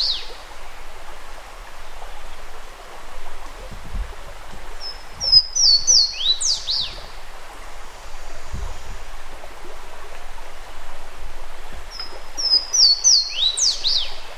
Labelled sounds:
Swainson's Warbler (Limnothlypis swainsonii)
- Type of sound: song